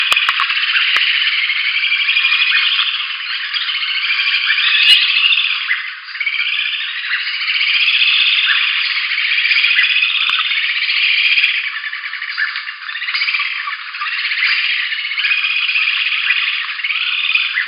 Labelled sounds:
Purus Jacamar (Galbalcyrhynchus purusianus)
- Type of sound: alarm call
- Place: Tambopata, Madre de Dios, Peru
- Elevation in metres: 180
- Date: 2018-10-10 17:00